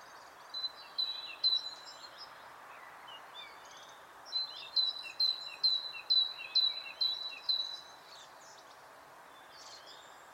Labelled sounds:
Great Tit (Parus major)